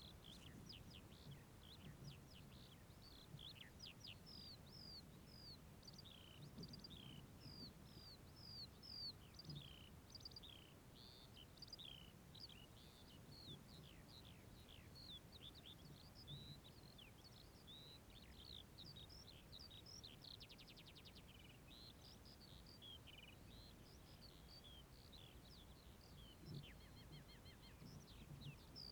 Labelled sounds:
Eurasian Skylark (Alauda arvensis)
- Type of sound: song